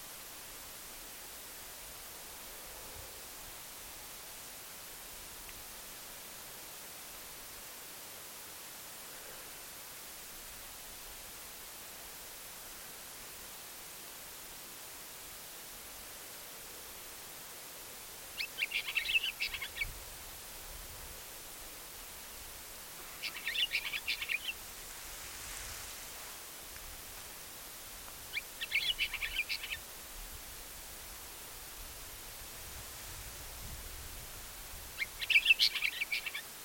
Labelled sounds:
White-crowned Wheatear (Oenanthe leucopyga)
- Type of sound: song